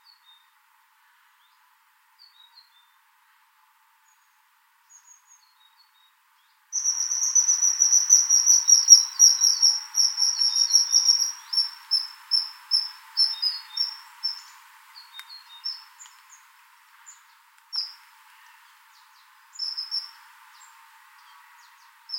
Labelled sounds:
Common Kingfisher (Alcedo atthis)
- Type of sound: call, flight call
- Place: Bobingen / Schwettinger -in Bayern, Germany
- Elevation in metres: 516
- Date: 2019-09-03 08:30
- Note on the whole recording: also here "problem of 'teck calls' " --- recordered in a riverside forest of a pond, beneath a creek -- sound was trapped -- ...for 4 days between 5,00-19,30 h MEZ..and between 21,00-4,30 h MEZ...EACH DAY -{{ the analyze of the birds is not shure...couse no bird seen }} ...the sound of THIS ID NOW is a little risky.. i used "equalizer 900hz"...the forground birds are okay in sounds. ...sorry there was wood-saw quiet loud to hear. background noise is strong the little creek beneath my recorder & some wind ....and farer away traffic noise , sorry. date/time now: tuesday 3.9.19--05,00-12,20 h MEZ place: ( KUSAwoidMITTEbiotogebieNpondCREEK ). ..the complete birds of THIS 4 days-place-session, see here: all birds...from monday2.9.19-thursday5.9.19 . please when you use heaadphones..don't turn on so loud the sound...couse the squirrels on my recorder and the Ardea cinerea moving in the creek ....can be very loud! the problem of "teck teck calls : see here the disscussion with ulf e. ... and further said bodo s . : "Nach meiner Erfahrung sind Mönchs- und Klappergrasmücke bei diesem Ruftyp kaum akustisch sicher zu unterscheiden. Und das auch im Feld und nicht nur in der Konserve (wegen eventueller Verfälschung durch Aufnahmegerät und/oder Bearbeitung). Bei den ganz "klaren" und "harten" Rufen (klingt wirklich als wenn man Kieselsteine aneinander schlägt) kann man sich ziemlich sicher sein, dass es eine Mönchsgrasmücke ist. Zumindest hatte ich diese noch nie bei optisch bestimmten Klappergrasmücken. Die Variation der Mönche geht aber bis zu dem, was man allgemein als typisch für Klappergrasmücken bezeichnet. Umgekehrt erreichen letztere aber anscheinend nicht ganz die oben beschriebenen Mönchstöne. Die Variation/Abweichung vom "richtigen" Ton nimmt bei den Mönchen im Spätsommer/Frühherbst zu. Nach meiner Erfahrung sind es oft weibchenfabige /Jungvögel, die am meisten Richtung Klappergrasmücke tendieren. Das ist für Meldungen nicht unproblematisch, weil der Zeitraum mit dem Zuggipfel der Klappergrasmücken zusammenfällt. Meist gibt es aber nur eine akustische Bestimmung. Man sollte nach Möglichkeit aber warten, bis man zumindest eine weiße Kehle im Gebüsch aufblitzen sieht. Ich bin skeptisch, ob eine realitätsnahe Auswertung des Durchzuges von Klappergrasmücken (besonders ab September) überhaupt nach Meldungen (z. B. bei ornitho) möglich ist. Ich befürchte auch, dass sich überdurchschnittlich viele Fehlbestimmungen in der Datenbank xeno-canto verbergen. Die ist bei der Bestimmung also nur bedingt eine Hilfe". ( examptTecK2$$%55UB ) if you are interressted in all "teck teck call" cuts here of my timer-session, please see here: all cuts...problem of 'teck calls